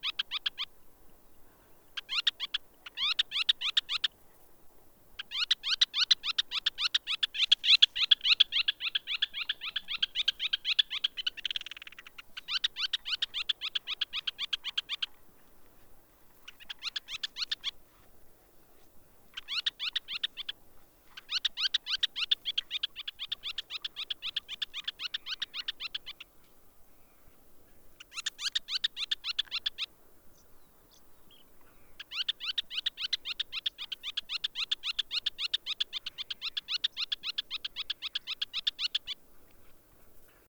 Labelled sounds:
Common Miner (Geositta cunicularia)
- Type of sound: song